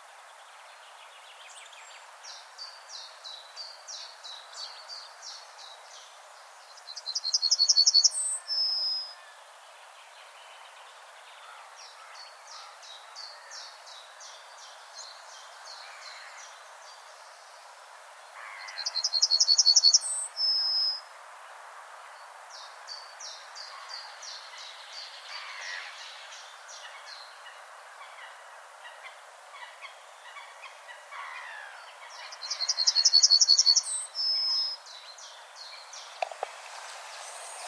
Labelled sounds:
Yellowhammer (Emberiza citrinella)
- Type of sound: song